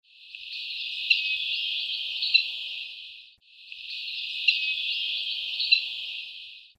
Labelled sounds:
Grass-green Tanager (Chlorornis riefferii)
- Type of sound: flight call
- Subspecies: riefferii
- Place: Loja: Cajanuma, Ecuador
- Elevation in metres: 2750